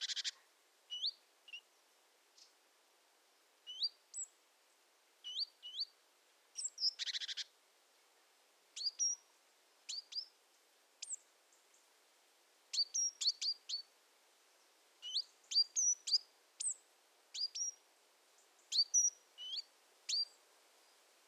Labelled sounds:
Great Tit (Parus major)